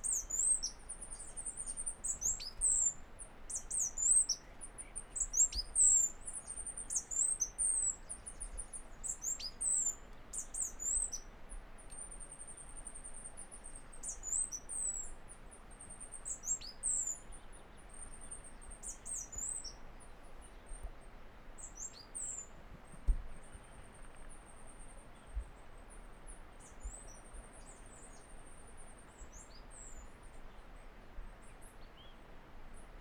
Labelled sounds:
Grey-browed Brushfinch (Arremon assimilis)
- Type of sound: song